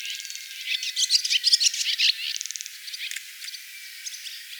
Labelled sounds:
Barn Swallow (Hirundo rustica)
- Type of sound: call
- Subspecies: tytleri
- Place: Rechka Mishiha village at Baikal Ringing Station, Tankhoy, Irkutsk, Russian Federation
- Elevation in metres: 461
- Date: 2018-05-26 15:44